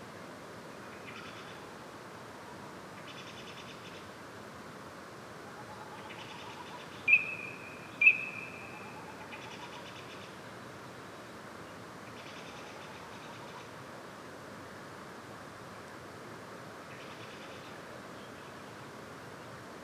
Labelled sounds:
Eurasian Teal (Anas crecca)
- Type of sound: call